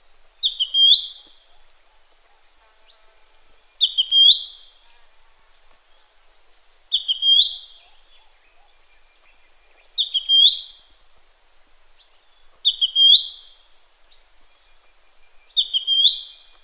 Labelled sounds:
Southern Scrub Robin (Drymodes brunneopygia)
- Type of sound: call, song
- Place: Nombinnie Nature Reserve, New South Wales, Australia
- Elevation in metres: 160
- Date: 2012-09-30 08:00
- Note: Repeated phrase. Mallee